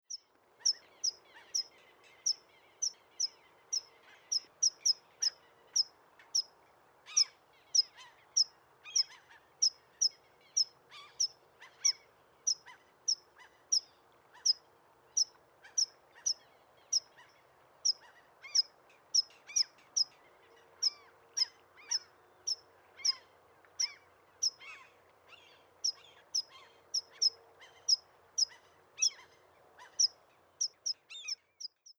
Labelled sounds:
Meadow Pipit (Anthus pratensis)
- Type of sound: alarm call
- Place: Enebågsudden, Brevik, Västergötland, Sweden
- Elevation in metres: 90
- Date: 2017-07-10 12:05